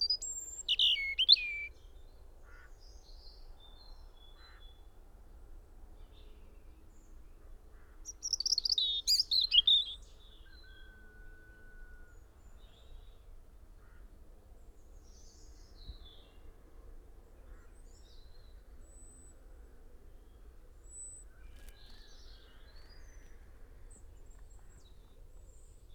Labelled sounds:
European Robin (Erithacus rubecula)
- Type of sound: song